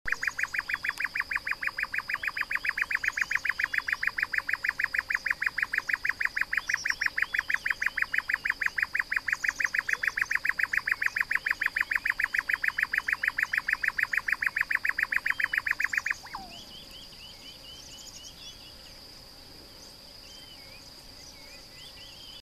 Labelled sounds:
Slender-tailed Nightjar (Caprimulgus clarus)
- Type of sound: song
- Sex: male
- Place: Meatu, Shinyanga, Tanzania
- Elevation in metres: 1000
- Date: 2016-03-17 05:30